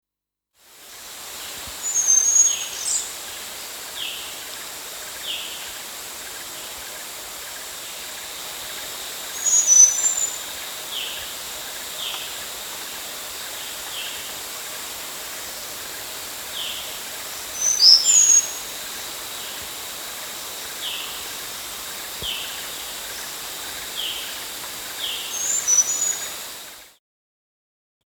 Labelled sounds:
Rufous-chested Flycatcher (Ficedula dumetoria)
- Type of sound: song
- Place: Danum Valley, Sabah, Borneo, Malaysia
- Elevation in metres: 280